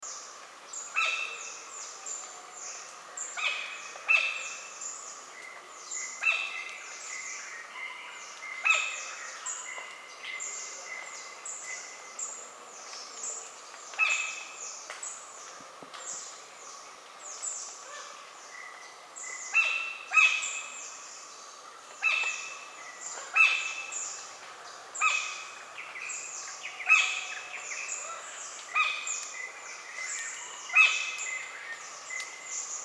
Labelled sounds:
White-bellied Woodpecker (Dryocopus javensis)
- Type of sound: song
- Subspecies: hodgsonii
- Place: Thattekad Bird Sanctuary--Urulanthanni, Idukki County, Kerala, India
- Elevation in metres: 60
- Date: 2016-02-03 08:09